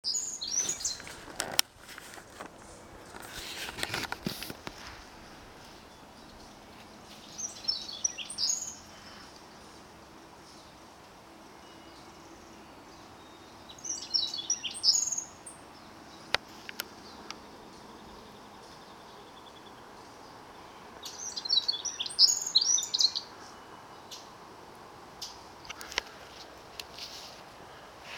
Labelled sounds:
Rufous-browed Wren (Troglodytes rufociliatus)
- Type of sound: song
- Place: Uyuca Biological Reserve Trail from chalet to old guard station, San Antonio de Oriente, Francisco Morazán Department, Honduras
- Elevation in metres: 1700
- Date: 2019-03-03 09:30